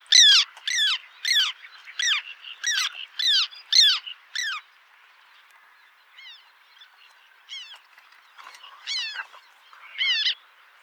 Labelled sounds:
Black Tern (Chlidonias niger)
- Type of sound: flight call
- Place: Gorgova, Comuna Maliuc, Județul Tulcea, Romania
- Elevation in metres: 0
- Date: 2014-05-09 11:30
- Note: One bird flies near the boat. Calls from the tern colony in background